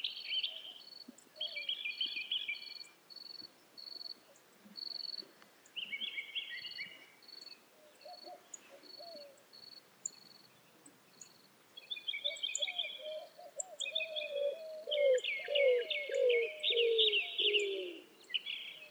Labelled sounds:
Greater Roadrunner (Geococcyx californianus)
- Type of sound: song